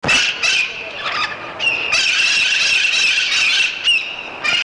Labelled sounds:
Mitred Parakeet (Psittacara mitratus)
- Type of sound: call
- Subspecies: alticola
- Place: Cusco city, Peru
- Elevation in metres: 3300
- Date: 2007-10-28 09:00
- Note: Flock calling